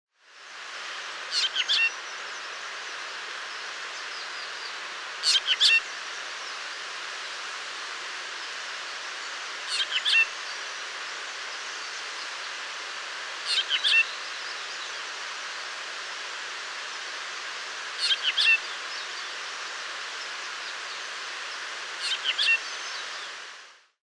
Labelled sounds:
Black Bulbul (Hypsipetes leucocephalus)